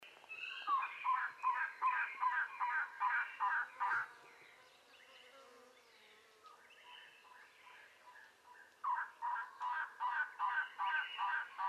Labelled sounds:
Elegant Trogon (Trogon elegans)
- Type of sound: song
- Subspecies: canescens
- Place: Minas Nuevas, Álamos, Sonora, Mexico
- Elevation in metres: 400
- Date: 2018-05-15 05:38
- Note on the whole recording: individual No 2 recorded this morning (i.e., different from the 5:22 a.m. recording), countersinging to another; in leafless TDF; Arroyo Aguamarina